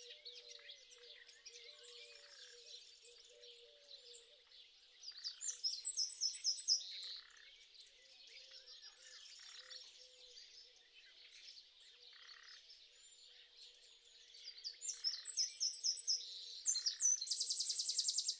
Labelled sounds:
Common Blackbird (Turdus merula)